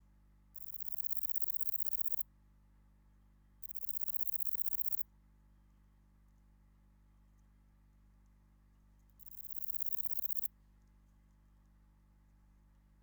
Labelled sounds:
Bicolorana bicolor
- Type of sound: calling song
- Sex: male
- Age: adult
- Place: Crimea, Ayanskoe vodohranilishte and Chetyrdag, Ukraine
- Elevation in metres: 300
- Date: 2010-07-28 00:17
- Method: studio recording